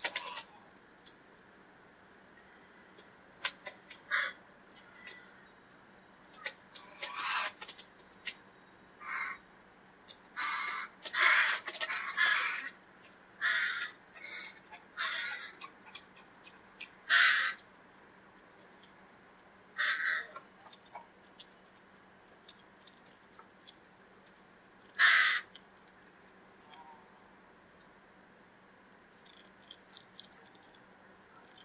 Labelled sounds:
Hooded Crow (Corvus cornix)
- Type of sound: begging call